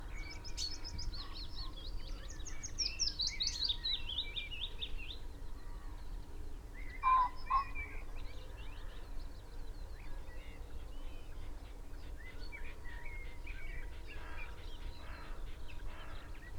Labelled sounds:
Willow Warbler (Phylloscopus trochilus)
- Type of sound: song
- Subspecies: trochilus
- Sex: male
- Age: adult
- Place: Ryedale District (near Helperthorpe), North Yorkshire, England, United Kingdom
- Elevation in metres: 80
- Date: 0020-04-19 06:27
- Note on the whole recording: Willow warbler song ... xlr mics in SASS to Zoom H5 ... not filtered ... background noise ... SASS wedged in crook of tree ... taken from extended recording